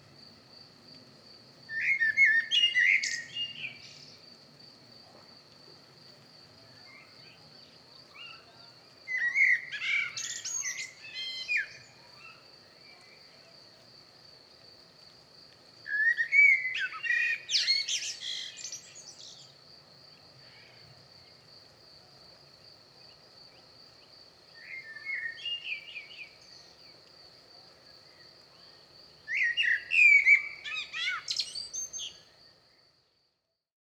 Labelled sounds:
Common Blackbird (Turdus merula)
- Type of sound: song